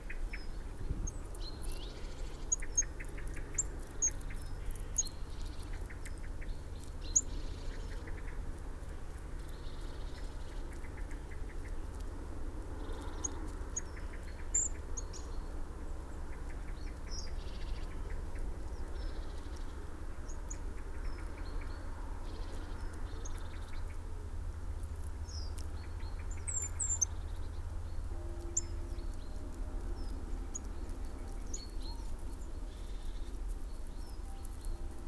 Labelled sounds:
Eurasian Treecreeper (Certhia familiaris)
- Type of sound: call
- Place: Ryedale District (near West Lutton), North Yorkshire, England, United Kingdom
- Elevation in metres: 100
- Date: 2012-01-15 08:44